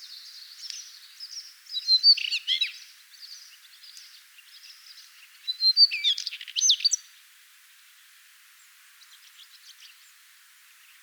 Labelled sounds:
Daurian Redstart (Phoenicurus auroreus)
- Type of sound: song